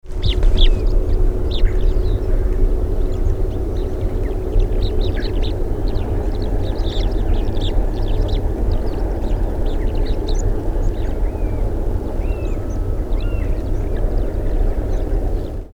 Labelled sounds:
Richard's Pipit (Anthus richardi)
- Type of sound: flight call
- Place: Mas Chauvet / ISTRES, France
- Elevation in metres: 30
- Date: 2011-12-09 09:00